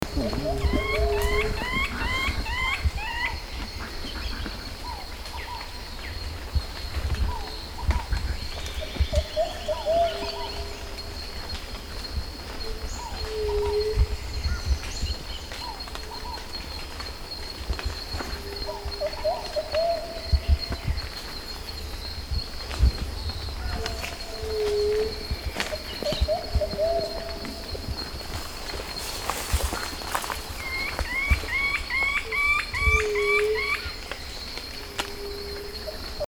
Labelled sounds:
Planalto Woodcreeper (Dendrocolaptes platyrostris)
- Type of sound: call
- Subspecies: intermedius
- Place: Januária, Minas Gerais, Brazil
- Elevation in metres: 650
- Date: 2022-03-02 06:30